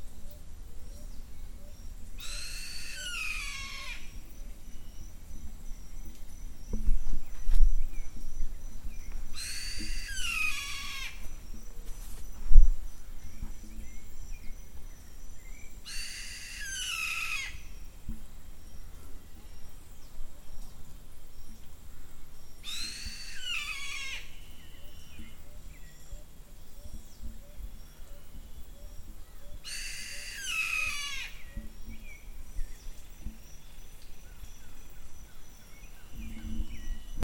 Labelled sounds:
Yellow-headed Caracara (Milvago chimachima)
- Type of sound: song